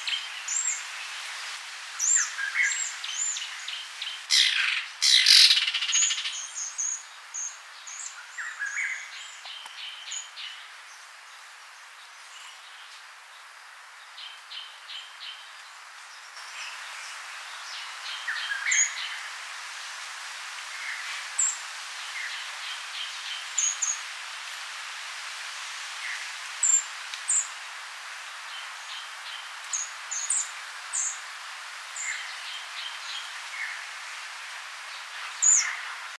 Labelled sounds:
Yellow-bellied Waxbill (Coccopygia quartinia)
- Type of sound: call